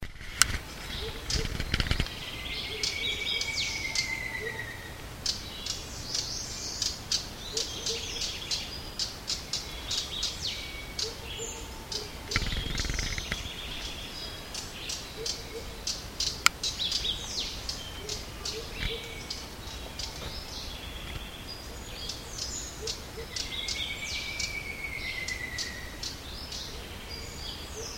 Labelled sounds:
Golden-crowned Warbler (Basileuterus culicivorus)
- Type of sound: call
- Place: Apaneca, Ahuachapán, Parche de Bosque Las Isabellas, El Salvador
- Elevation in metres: 1110
- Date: 2013-05-25 07:00
- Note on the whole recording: There were two individuals in the understory